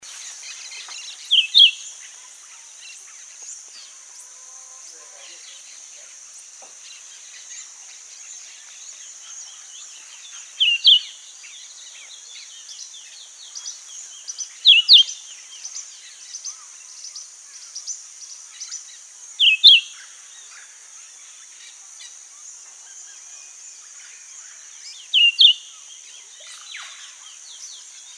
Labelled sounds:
Chivi Vireo (Vireo chivi)
- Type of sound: song
- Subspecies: solimoensis
- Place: Isla Islandia, Loreto, Peru
- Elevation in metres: 80
- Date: 2013-07-31 09:00
- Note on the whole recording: Natural song from a male sitting about 4m up in small Mimosa, preening between notes, around edge of village on old island. Nest with sitting female in same tree. Bret Whitney and Lars Pomara also recording